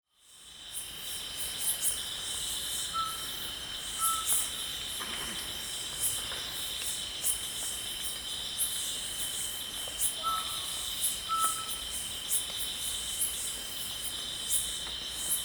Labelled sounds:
Mountain Scops Owl (Otus spilocephalus)
- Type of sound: song
- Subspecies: latouchi
- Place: SE of Ban Krang, Kaeng Krachan NP, Thailand
- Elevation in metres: 320
- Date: 2017-12-12 22:00
- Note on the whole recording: Interesting this bird was at quite a low elevation near Ban Krang camp. Song from a distant bird picked up on a remote recorder